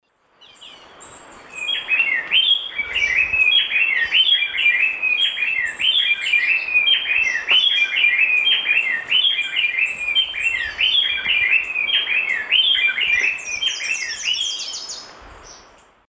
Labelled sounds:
Grey-breasted Wood Wren (Henicorhina leucophrys)
- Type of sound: duet
- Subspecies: hilaris
- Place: Pichincha: Mindo area, Ecuador
- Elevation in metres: 1400